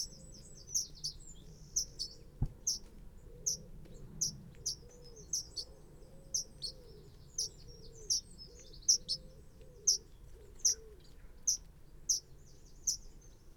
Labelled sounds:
Yellowhammer (Emberiza citrinella)
- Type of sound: call
- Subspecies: citrinella
- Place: Ryedale District, (near West Lutton), North Yorkshire, England, United Kingdom
- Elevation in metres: 90
- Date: 2019-08-05 08:00